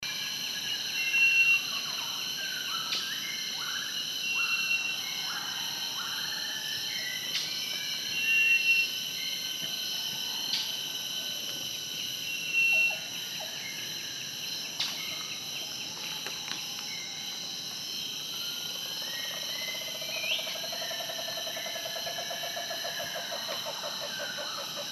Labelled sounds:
Rufous-winged Philentoma (Philentoma pyrhoptera)
- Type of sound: song
- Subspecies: pyrhoptera
- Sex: male
- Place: Kubah National Park, nr Park HQ, Sarawak, Malaysia
- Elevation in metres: 180
- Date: 2014-02-16 08:33